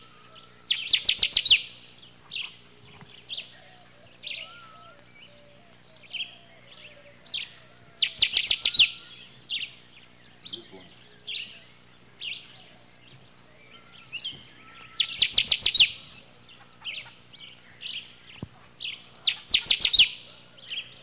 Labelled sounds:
Rusty Sparrow (Aimophila rufescens)
- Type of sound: song
- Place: El Naranjo area, San Luis Potosí, Mexico
- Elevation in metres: 200
- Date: 2000-06-06 09:00
- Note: ID certainty 100%. (Archiv. tape 104 side B track 9 seq. A)